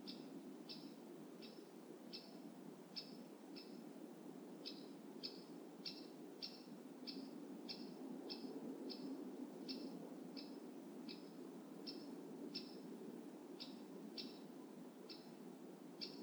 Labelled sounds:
Great Spotted Woodpecker (Dendrocopos major)
- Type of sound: alarm call